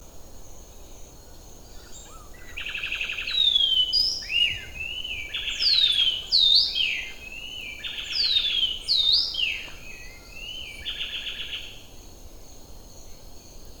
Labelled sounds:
Coraya Wren (Pheugopedius coraya)
- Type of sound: song
- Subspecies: caurensis
- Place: Tabajos tracks, Sao Gabriel da Cachoeira, Amazonas, Brazil
- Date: 2006-07-22 07:00
- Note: ID certainty 100%. (Archiv. tape 393 side A track 9 seq. A)